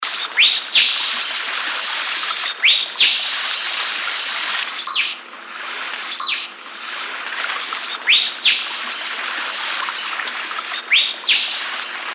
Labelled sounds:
Black Thicket Fantail (Rhipidura maculipectus)
- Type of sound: song
- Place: Varirata National Park, National Capital District, Papua New Guinea
- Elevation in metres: 850
- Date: 1990-07-07 07:00